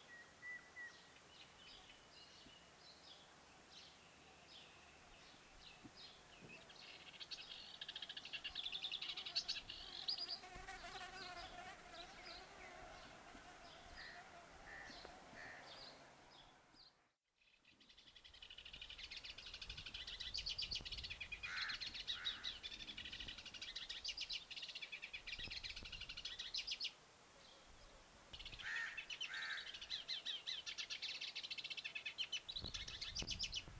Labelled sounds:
Sykes's Warbler (Iduna rama)
- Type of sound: song